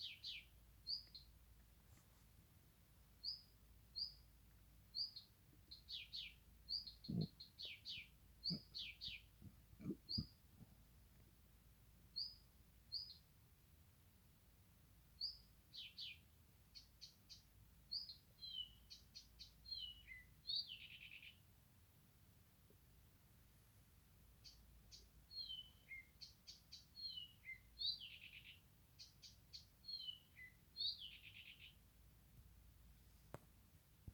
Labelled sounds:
Blyth's Reed Warbler (Acrocephalus dumetorum)
- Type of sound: song